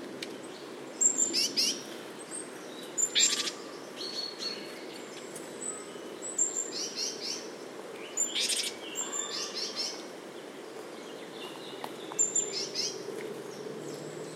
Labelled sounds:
Great Tit (Parus major)